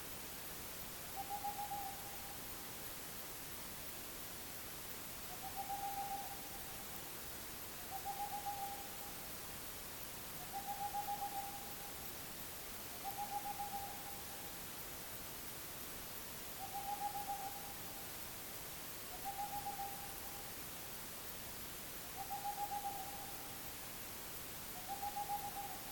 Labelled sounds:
Boreal Owl (Aegolius funereus)